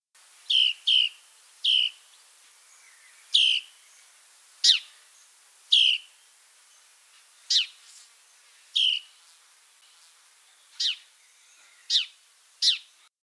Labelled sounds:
House Sparrow (Passer domesticus)
- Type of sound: call
- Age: adult
- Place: Kirchstraße, Hagenheim/Hofstetten, Landsberg am Lech (near Hofstetten), Oberbayern, Bayern, Germany
- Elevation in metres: 650
- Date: 2022-06-17 12:59
- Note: two Sparrows communicating. These here often repeated calls at the beginning are conspicuous and rather unusual. They are only called in certain situations that I can't clearly specify